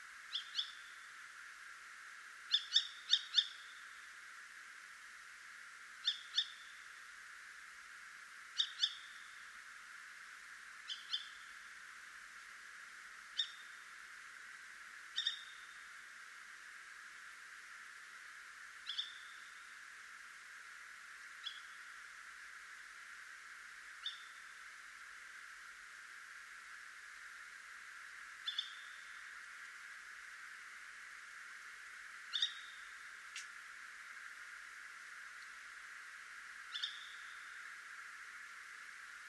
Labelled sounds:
Northern Hawk-Owl (Surnia ulula)